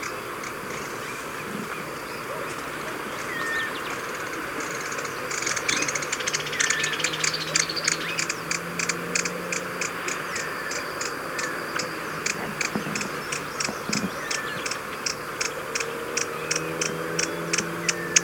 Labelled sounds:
Amazilia Hummingbird (Amazilis amazilia)
- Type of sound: call